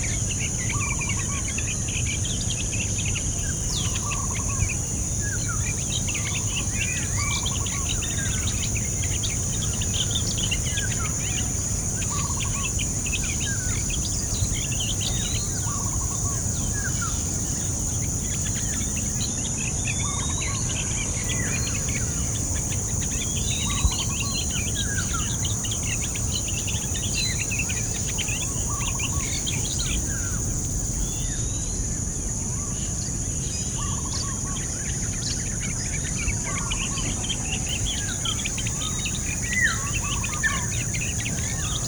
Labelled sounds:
Booted Warbler (Iduna caligata)
- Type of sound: song